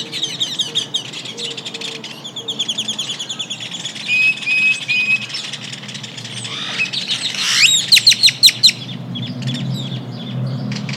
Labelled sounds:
Great-tailed Grackle (Quiscalus mexicanus)
- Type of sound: song